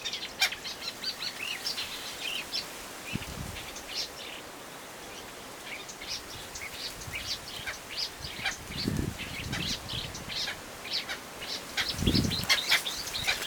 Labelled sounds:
Marsh Warbler (Acrocephalus palustris)
- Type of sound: song